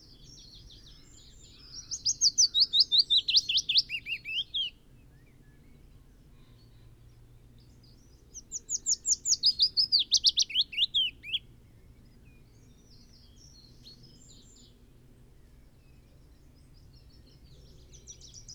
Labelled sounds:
Willow Warbler (Phylloscopus trochilus)